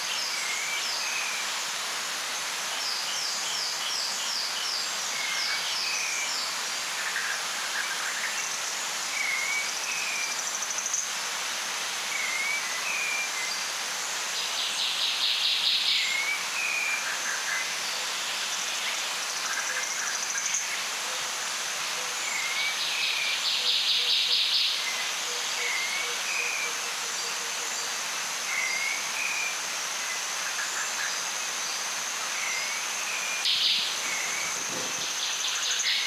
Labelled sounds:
White-chested Alethe (Chamaetylas fuelleborni)
- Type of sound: song
- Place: Lulalo-camp_Nyumbanitu, Tanzania
- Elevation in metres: 1400
- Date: 2002-12-26
- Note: Filtering option 'high pass' used in Audacity